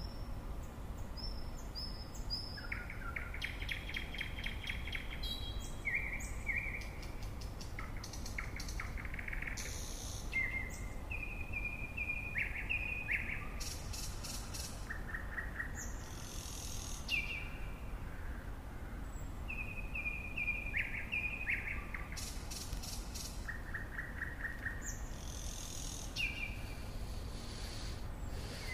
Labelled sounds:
Thrush Nightingale (Luscinia luscinia)
- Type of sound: song